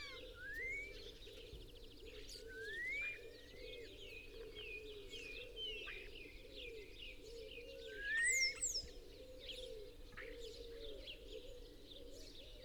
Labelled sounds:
Common Starling (Sturnus vulgaris)
- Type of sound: call